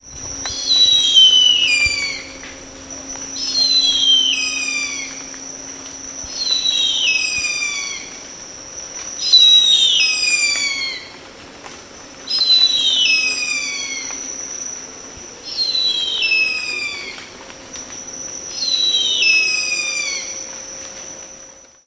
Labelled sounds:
Harpy Eagle (Harpia harpyja)
- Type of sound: alarm call, call
- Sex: female
- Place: Mato Grosso; Alta Floresta, forest fragment, Brazil
- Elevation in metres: 280
- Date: 2012-03-22 15:00
- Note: Female calling (or giving alarm call) near the nest